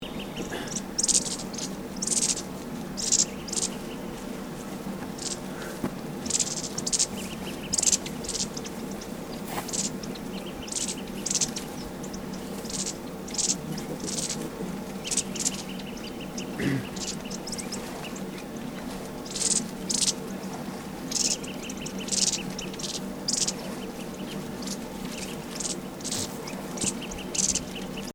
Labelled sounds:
Golden-breasted Fulvetta (Lioparus chrysotis)
- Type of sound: song
- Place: Bompu, Arunachal Pradesh, India
- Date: 2009-02-15
- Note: Small group at Bompu Camp, Eagle Nest